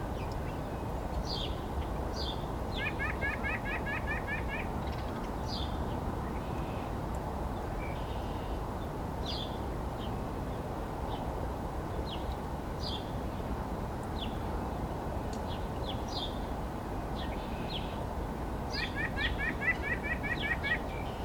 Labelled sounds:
White-breasted Nuthatch (Sitta carolinensis)